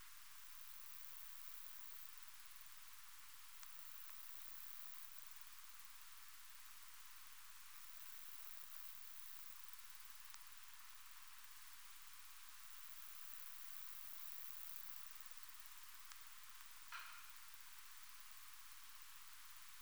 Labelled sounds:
Eurasian meadow katydid (Conocephalus dorsalis)
- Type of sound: calling song
- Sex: male
- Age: adult
- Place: Rheinland-Pfalz, Rodenbacher Bruch, Germany
- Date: 1980-08-18
- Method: studio recording
- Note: Filename: codo8013_250.wav; light: position-detection lamp; tape no.: R80-3; oder CH0952